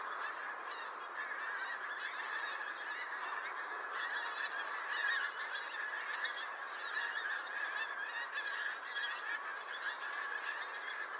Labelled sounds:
Pink-footed Goose (Anser brachyrhynchus)
- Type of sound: nocturnal flight call
- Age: adult
- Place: Great Britain (near Kintore), Aberdeenshire, Scotland, United Kingdom
- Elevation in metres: 60
- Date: 2021-10-06 19:29
- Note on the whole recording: Part of overnight recording. High pass filter 1000Hz 6db roll off. Tascam DR-40X recorder with parabolic microphone. Birds flying from feeding grounds to roost. Part of 3.5 minute flypast